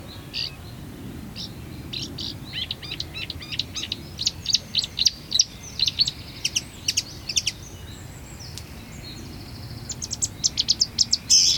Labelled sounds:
Marsh Warbler (Acrocephalus palustris)
- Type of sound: song
- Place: Kalmthout, Antwerpen, Vlaanderen, Belgium
- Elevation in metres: 20
- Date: 2018-05-30 00:00